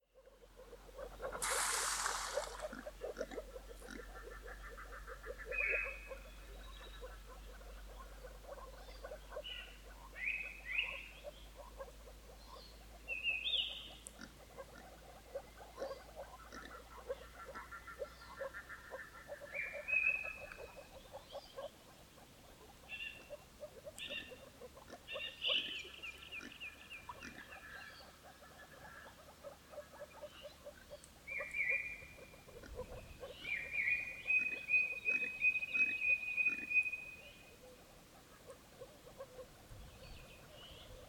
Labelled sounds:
Smew (Mergellus albellus)
- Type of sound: song
- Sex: male
- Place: Malå Municipality, Västerbottens län, Sweden
- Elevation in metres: 380
- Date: 2020-05-25 20:00
- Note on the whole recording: Excerpt from an unattanded multiday recording session with hidden microphones at a suitable breeding pond